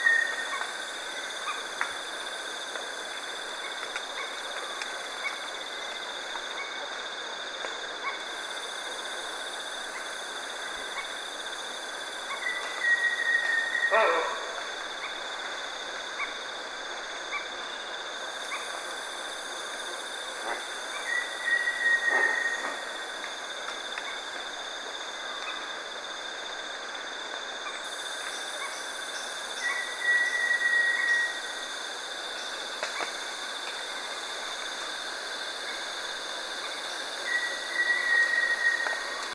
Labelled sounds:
Banded Yellow Robin (Gennaeodryas placens)
- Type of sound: song